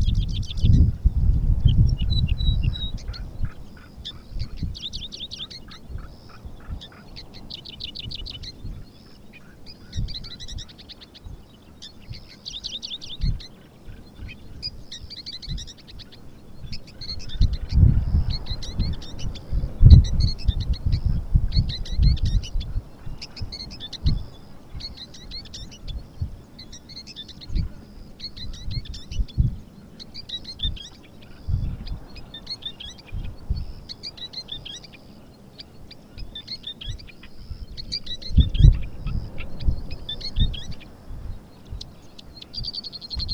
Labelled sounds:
Melodious Lark (Mirafra cheniana)